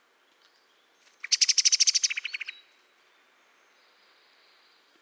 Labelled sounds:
Eyebrowed Thrush (Turdus obscurus)
- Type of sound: flight call
- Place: Road to Teplie Ozera, Irkutsk Oblast, Russian Federation
- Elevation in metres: 480
- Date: 2019-06-19 14:00